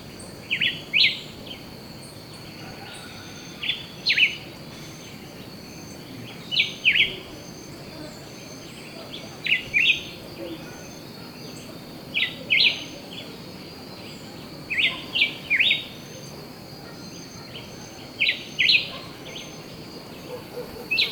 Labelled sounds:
Black-whiskered Vireo (Vireo altiloquus)
- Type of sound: song